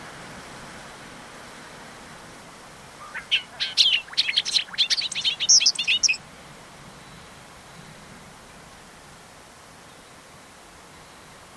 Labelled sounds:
Bobolink (Dolichonyx oryzivorus)
- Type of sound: song
- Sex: male
- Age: adult
- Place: Grand Rapids (near Lake Wazeecha), Wood County, Wisconsin, United States
- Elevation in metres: 320
- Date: 2022-05-16 16:50
- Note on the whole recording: Bird singing from barbed wire fence right by the truck adjacent to large prairie/meadow